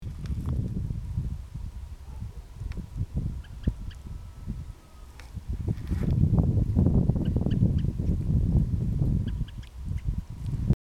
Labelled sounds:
Naumann's Thrush (Turdus naumanni)
- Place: Laotieshan, Liaoning, China
- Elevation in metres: 50
- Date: 2012-02-10